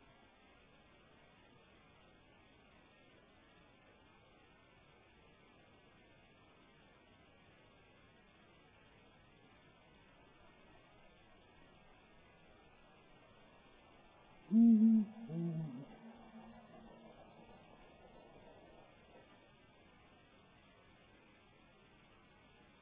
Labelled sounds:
Blakiston's Fish Owl (Bubo blakistoni)
- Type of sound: duet